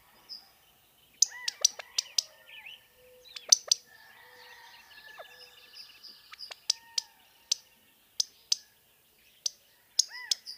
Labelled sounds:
California Quail (Callipepla californica)